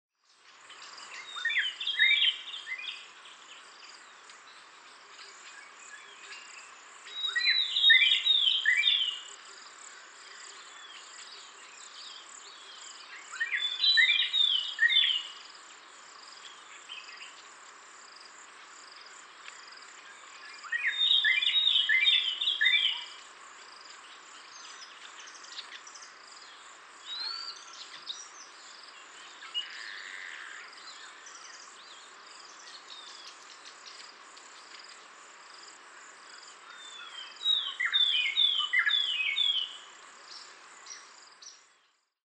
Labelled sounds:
White-browed Robin-Chat (Cossypha heuglini)
- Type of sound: song
- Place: Popa Falls, Namibia
- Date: 2016-11-17 17:00